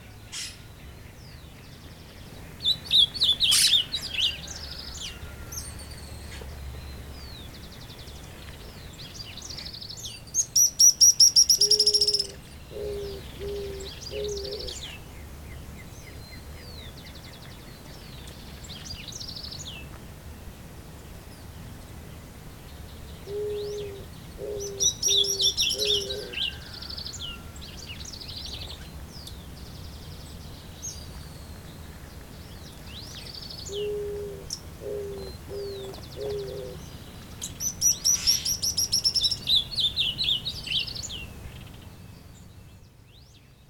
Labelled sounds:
Ultramarine Grosbeak (Cyanoloxia brissonii)
- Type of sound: song
- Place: Mina Clavero, Córdoba, Argentina
- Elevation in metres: 900
- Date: 2021-10-10 08:19
- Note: Area rural con parches de monte de Acacia cave, Prosopis spp y Geoffroea decorticans Rural area with forest patches of Acacia caven, Prosopis spp and Geoffroea decorticans Campo la Gloria - 2km al O del Arroyo los Sauces